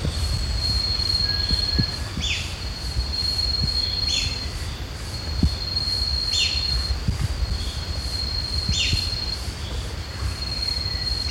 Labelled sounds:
Yellow-throated Spadebill (Platyrinchus flavigularis)
- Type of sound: call